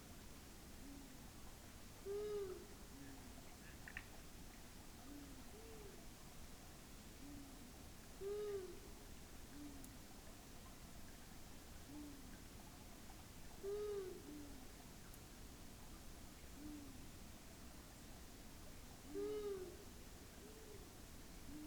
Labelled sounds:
Long-eared Owl (Asio otus)